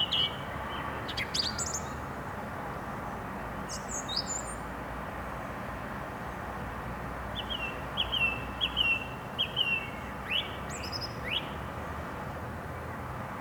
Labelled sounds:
Song Thrush (Turdus philomelos)
- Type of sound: song